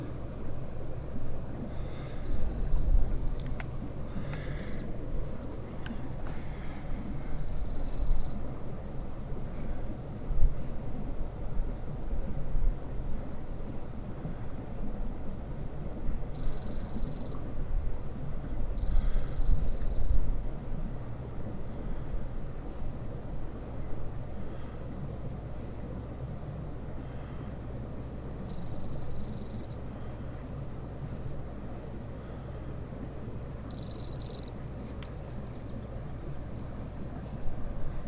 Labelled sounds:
Chestnut-winged Cinclodes (Cinclodes albidiventris)
- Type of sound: song
- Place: Tambopaxi Lodge, Cotopaxi NP, Pichincha, Ecuador
- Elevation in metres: 3800
- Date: 2014-12-09 19:00